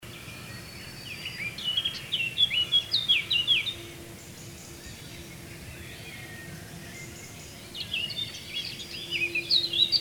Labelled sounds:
Eurasian Blackcap (Sylvia atricapilla)
- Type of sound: song
- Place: La Grande Bougreliére, Pays de la Loire, France
- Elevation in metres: 100
- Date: 2010-07-15 05:48